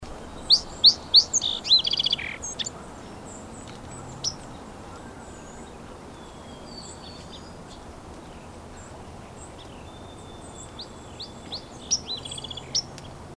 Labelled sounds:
Song Sparrow (Melospiza melodia)
- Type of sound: call, song
- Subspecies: melodia
- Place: Seven Islands Wildlife Refuge, Knoxville, Tennessee, United States
- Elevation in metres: 200
- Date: 2011-10-26